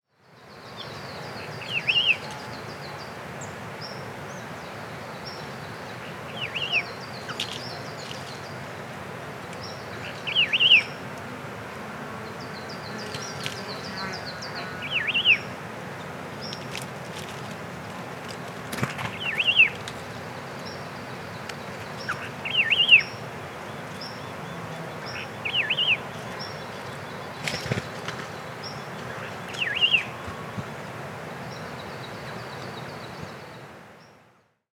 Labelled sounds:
Variegated Laughingthrush (Trochalopteron variegatum)
- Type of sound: song
- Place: Polangpati, Rasuwa, Bagmati Province, Nepal
- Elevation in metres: 3100
- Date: 2023-03-05 10:00